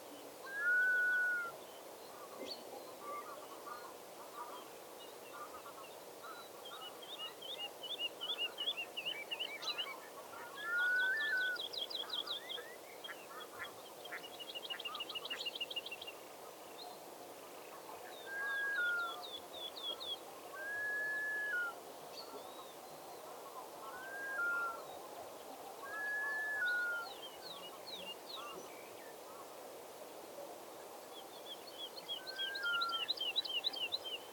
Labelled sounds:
Eurasian Curlew (Numenius arquata)
- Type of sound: song
- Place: Kalmthout, Antwerpen, Vlaanderen, Belgium
- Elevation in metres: 20
- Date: 2020-03-30 00:00